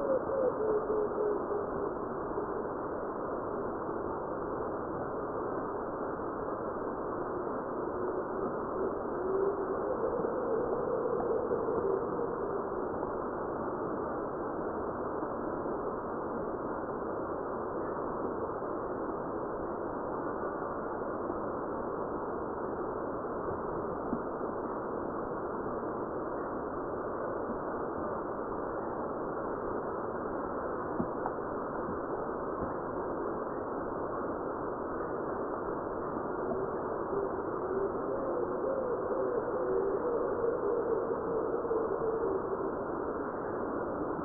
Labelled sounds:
Eastern Bronze-naped Pigeon (Columba delegorguei)
- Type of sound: song